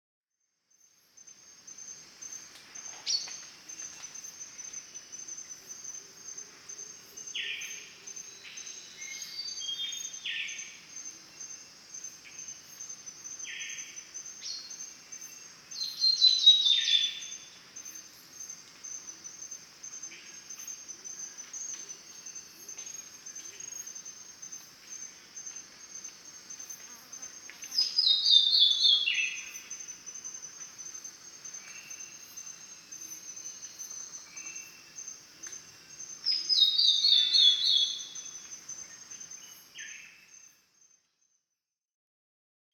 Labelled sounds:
Yellow-bellied Longbill (Toxorhamphus novaeguineae)
- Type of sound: call, song
- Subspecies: novaeguineae
- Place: near Marandan Weser, Batanta, Indonesia
- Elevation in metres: 30
- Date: 2019-08-24 08:00